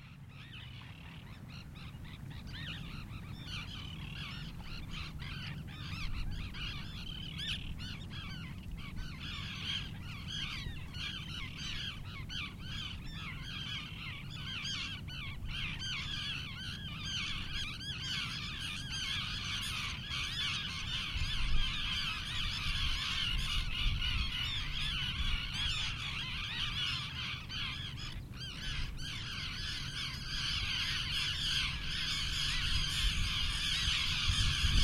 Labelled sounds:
White-cheeked Tern (Sterna repressa)